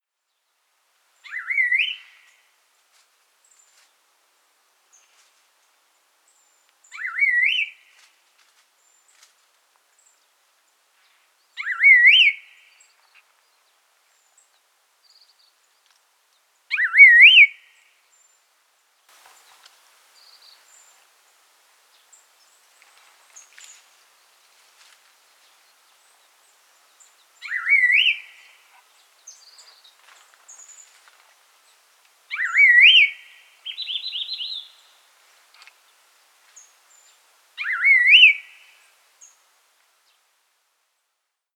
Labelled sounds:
Assam Laughingthrush (Trochalopteron chrysopterum)
- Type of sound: song
- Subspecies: erythrolaemum
- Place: Mount Victoria, Myanmar
- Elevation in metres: 2450
- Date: 2019-11-21 16:33
- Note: Unseen individual approaching the microphone in thick underbrush